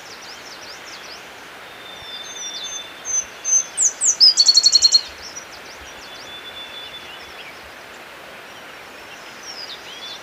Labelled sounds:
Indian Blue Robin (Larvivora brunnea)
- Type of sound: song